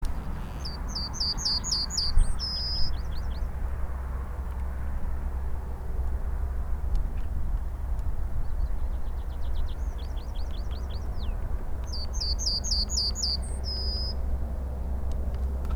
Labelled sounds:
Pine Bunting (Emberiza leucocephalos)
- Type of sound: song
- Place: Noyabrsk, Gorod Noyabr'sk, Yamalo-Nenetskiy, Russian Federation
- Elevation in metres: 110
- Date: 2018-06-11 04:30